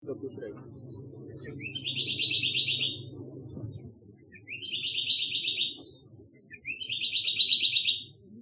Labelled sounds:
Black-headed Cuckooshrike (Lalage melanoptera)
- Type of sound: call
- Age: adult
- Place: Bhitarkanika, Kendrapara, Odisha, India
- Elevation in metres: 0
- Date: 2022-04-08 09:29
- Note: Some human talk is heard just at the beginning